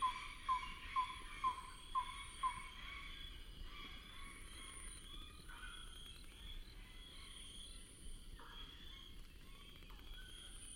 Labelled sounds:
Karthala Scops Owl (Otus pauliani)
- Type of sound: song